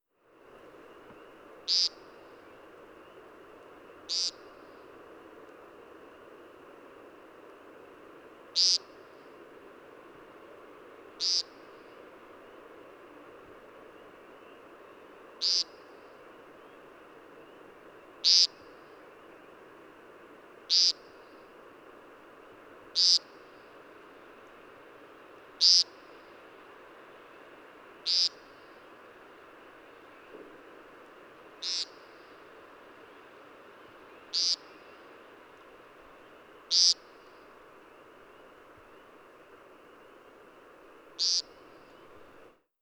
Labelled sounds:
American Woodcock (Scolopax minor)
- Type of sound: call
- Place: Tetzlaff Rd., Kentville, Kings County, Nova Scotia, Canada
- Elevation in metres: 220
- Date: 2014-04-26 21:00